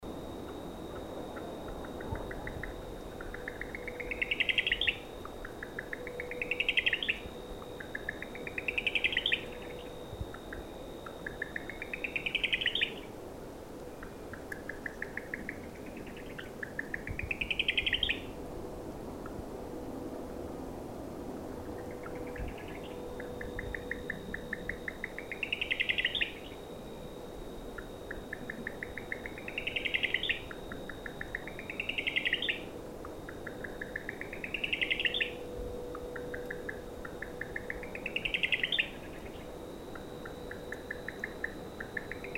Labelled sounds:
Buff-collared Nightjar (Antrostomus ridgwayi)
- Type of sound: song
- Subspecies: ridgwayi
- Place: Barranca de Huentitán, Guadalajara, Jalisco, Mexico
- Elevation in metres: 1400
- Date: 2016-03-25 19:30
- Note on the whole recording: 3 birds calling within a 100-meter triangle, and the only ones heard during a stretch of 1 km. Only two can be heard in this recording. The on much closer than the other